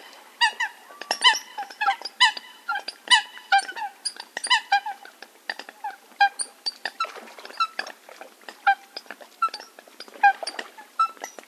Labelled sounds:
Eurasian Coot (Fulica atra)
- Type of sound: call